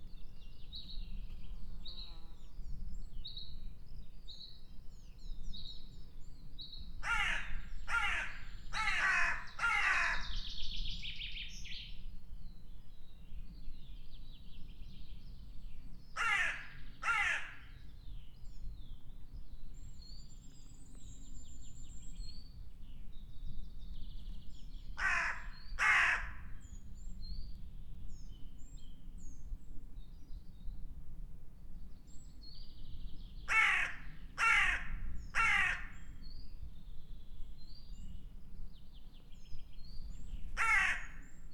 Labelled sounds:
Carrion Crow (Corvus corone)
- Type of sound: call